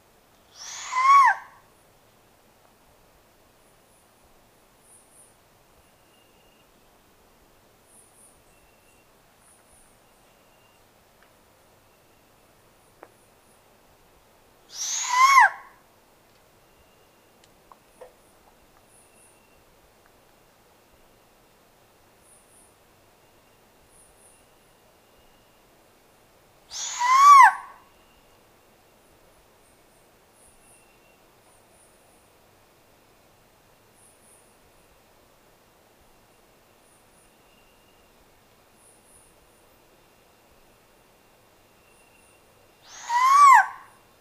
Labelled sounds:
Black-banded Owl (Strix huhula)
- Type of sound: call